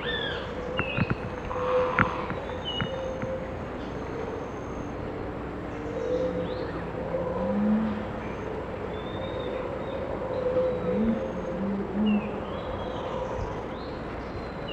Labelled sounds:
Crestless Curassow (Mitu tomentosum)
- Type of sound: song